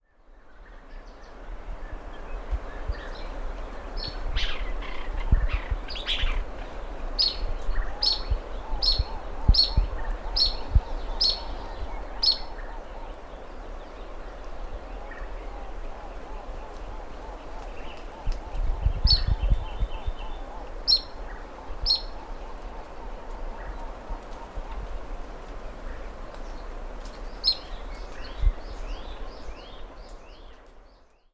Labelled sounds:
Black Bee-eater (Merops gularis)
- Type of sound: call
- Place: Babanki, Mezam, Northwest, Cameroon
- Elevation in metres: 2100
- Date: 2017-12-04 08:00
- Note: Three individuals foraging from perches at the edge of forest